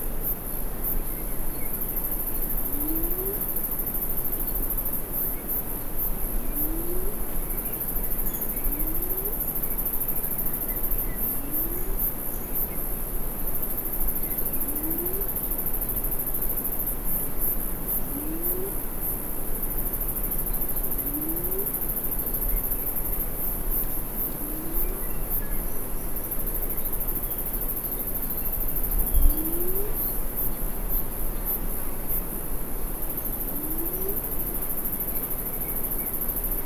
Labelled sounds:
New Zealand Pigeon (Hemiphaga novaeseelandiae)
- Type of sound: song